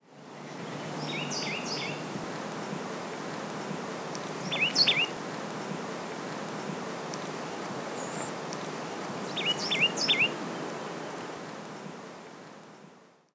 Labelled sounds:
Oak Titmouse (Baeolophus inornatus)
- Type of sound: song
- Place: Atascadero, California, Cerro Alto Campground, United States
- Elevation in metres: 340
- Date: 2018-04-08 16:30